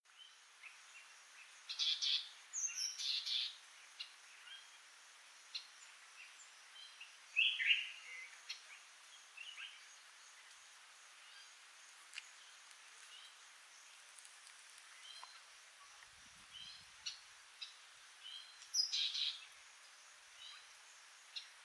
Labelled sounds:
White-bellied Tit (Melaniparus albiventris)
- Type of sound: call
- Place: Maruri, Nairobi, Kenya
- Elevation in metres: 1600
- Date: 2015-12-06 09:00
- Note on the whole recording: Two birds feeding high up in canopy